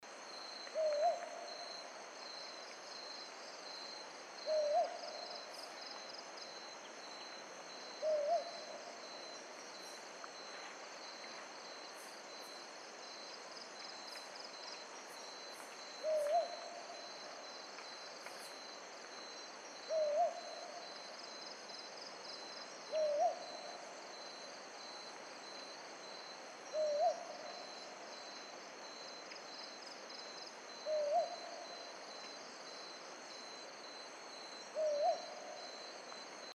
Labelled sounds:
Brown Hawk-Owl (Ninox scutulata)
- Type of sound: song
- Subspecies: scutulata
- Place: North Siberut, Kepulauan Mentawai, West Sumatra, Indonesia
- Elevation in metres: 50
- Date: 2019-08-24 04:36